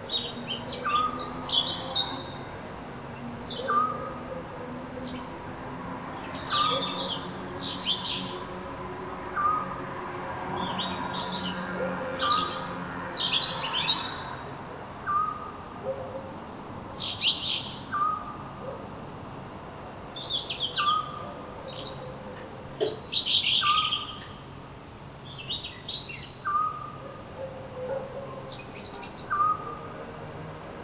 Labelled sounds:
Eurasian Scops Owl (Otus scops)
- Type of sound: song